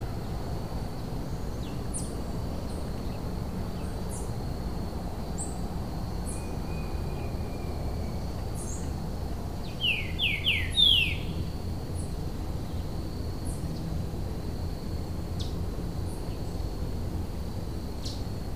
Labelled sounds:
Green-winged Saltator (Saltator similis)
- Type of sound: song
- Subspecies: ochraceiventris
- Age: adult
- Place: Blumenau, Blumenau, Santa Catarina, Brazil
- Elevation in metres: 220
- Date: 2022-07-21 08:00